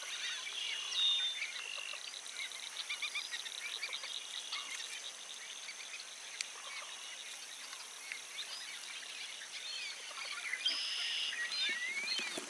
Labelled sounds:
Fulvous Whistling Duck (Dendrocygna bicolor)